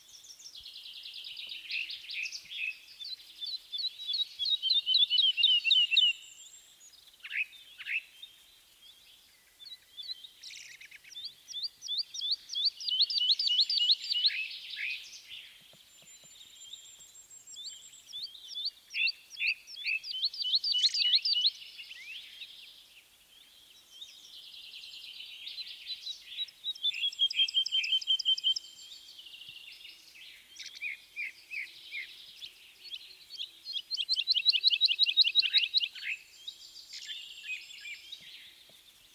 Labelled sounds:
Woodlark (Lullula arborea)
- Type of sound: song
- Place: Grenchen, Lebern, Solothurn, Switzerland
- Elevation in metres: 1400
- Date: 2021-05-29 06:00